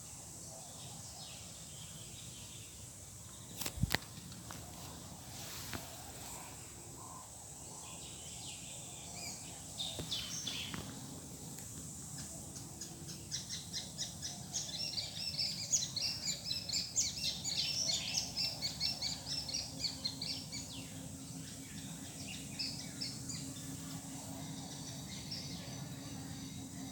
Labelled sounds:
Dusky Myzomela (Myzomela obscura)
- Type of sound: song